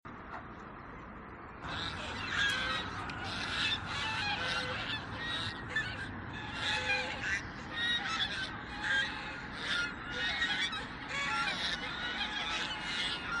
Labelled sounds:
Swan Goose (Anser cygnoides)
- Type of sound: Call in flock, call
- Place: Neckarwiese, Heidelberg, Baden-Württemberg, Germany
- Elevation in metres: 110
- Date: 2019-02-21 15:18